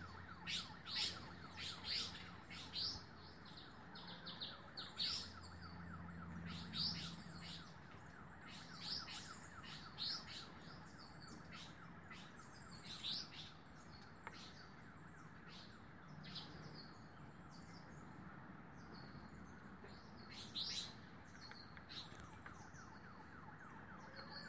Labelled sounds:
Baglafecht Weaver (Ploceus baglafecht)
- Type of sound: call